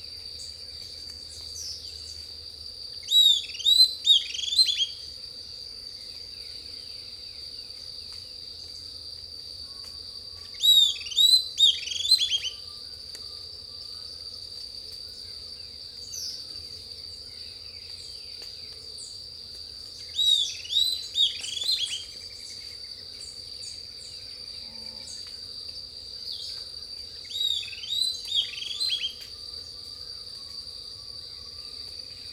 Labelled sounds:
Southern Antpipit (Corythopis delalandi)
- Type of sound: song